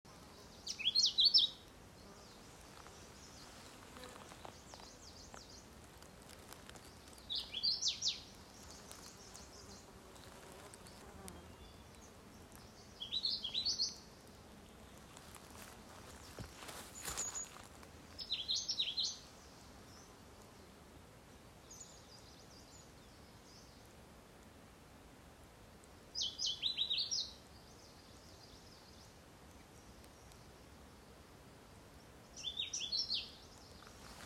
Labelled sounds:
Bianchi's Warbler (Phylloscopus valentini)
- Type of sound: song
- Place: Yudai Road (general area), Dali, Yunnan, China
- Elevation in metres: 2600
- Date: 2022-05-09 15:52